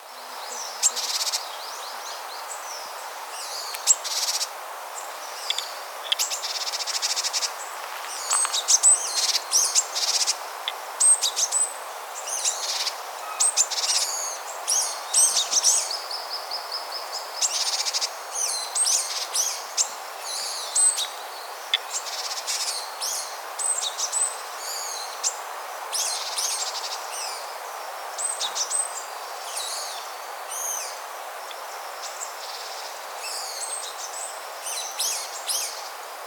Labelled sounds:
Japanese Tit (Parus minor)
- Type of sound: call
- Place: Shizen Kansatsu No Mori, Amami, Kagoshima, Japan
- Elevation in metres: 200
- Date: 2018-05-18 14:05